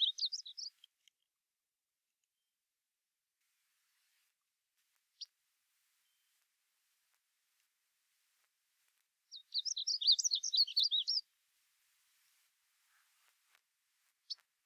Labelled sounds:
Painted Bunting (Passerina ciris)